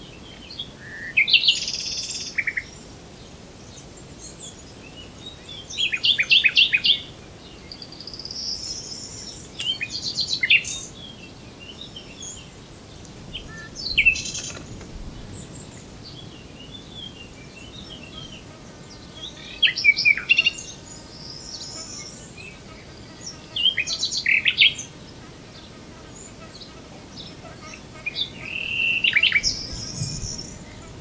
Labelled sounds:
Common Nightingale (Luscinia megarhynchos)
- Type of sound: song